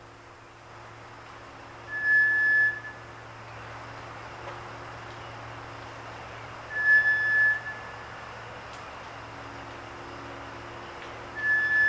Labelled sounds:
Cinereous Tinamou (Crypturellus cinereus)
- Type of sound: song
- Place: Resguardo Unificado Selva de Matavén, Cumaribo, Vichada, Colombia
- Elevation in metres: 300